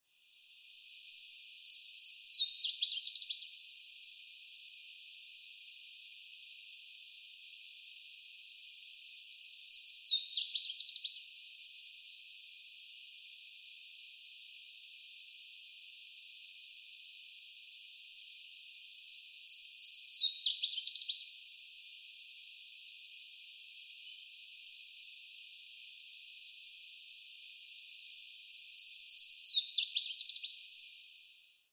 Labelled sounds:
Louisiana Waterthrush (Parkesia motacilla)
- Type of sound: song
- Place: Tremont, Great Smoky Mountains NP, Tennessee, United States
- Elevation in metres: 390
- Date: 2007-05-17 07:06
- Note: Loud stream noise filtered out